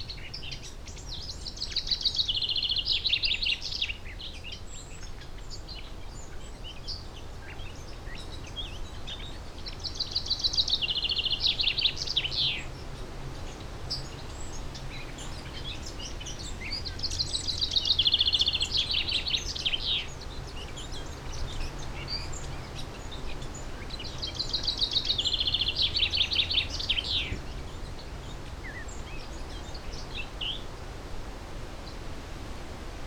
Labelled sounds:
Common Chaffinch (Fringilla coelebs)
- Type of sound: song